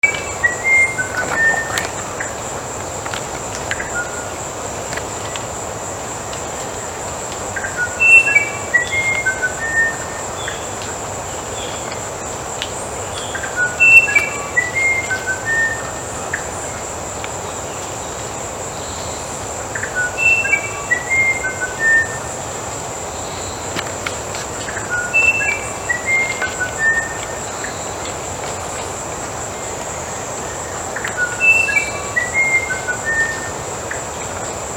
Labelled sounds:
Musician Wren (Cyphorhinus arada)
- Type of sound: song
- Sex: male
- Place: Pousada Rio Trombetas, Brazil
- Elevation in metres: 80
- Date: 2016-06-26 09:30
- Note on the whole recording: bird sighted frequently